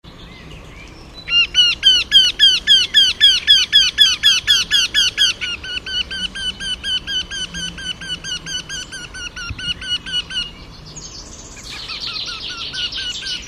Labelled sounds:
Eurasian Wryneck (Jynx torquilla)
- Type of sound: song
- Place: Iseo, Provincia di Brescia, Lombardia, Italy
- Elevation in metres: 190
- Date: 2016-04-01 18:56